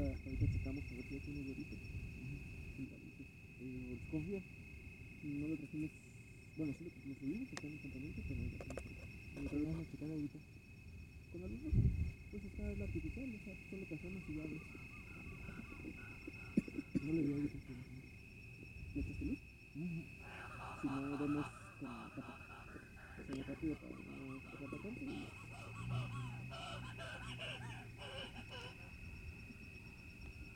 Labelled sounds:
Townsend's Shearwater (Puffinus auricularis)
- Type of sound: call